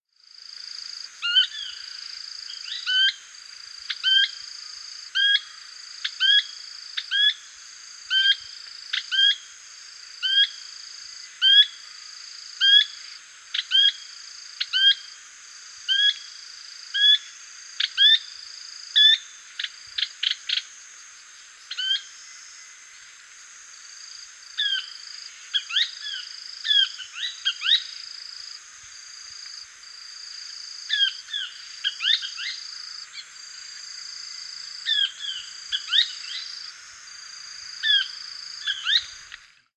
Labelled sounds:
Plain-crowned Spinetail (Synallaxis gujanensis)
- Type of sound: song?
- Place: Pilcopata area, Madre de Dios, Peru
- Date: 2009-07-20 16:00
- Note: ID certainty 100%. (Archiv. tape 541 side A track 172 seq. A)